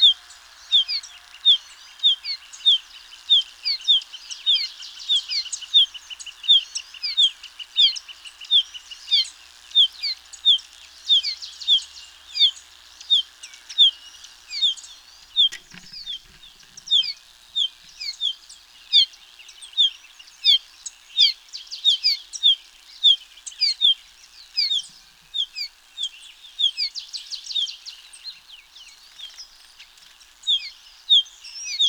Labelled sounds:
Olive Warbler (Peucedramus taeniatus)
- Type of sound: call